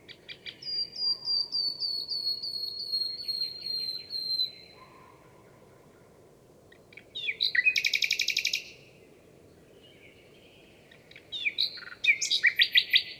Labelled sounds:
Common Nightingale (Luscinia megarhynchos)
- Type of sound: song